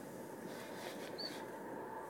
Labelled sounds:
Common Chiffchaff (Phylloscopus collybita)
- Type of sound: call
- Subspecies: tristis
- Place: Lotnisko (near Jastarnia), Powiat pucki, Pomorskie, Poland
- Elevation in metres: 0
- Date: 2020-10-17 11:35